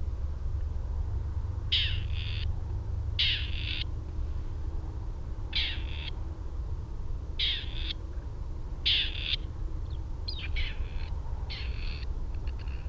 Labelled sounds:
Grey Partridge (Perdix perdix)
- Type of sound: call